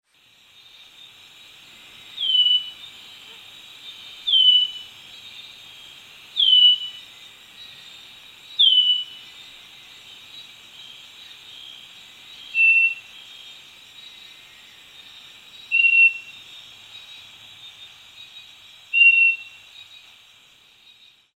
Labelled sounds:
Stripe-throated Wren (Cantorchilus leucopogon)
- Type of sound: call
- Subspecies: leucopogon
- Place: Esmeraldas: San Miguel, Río Cayapas, Ecuador
- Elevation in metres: 70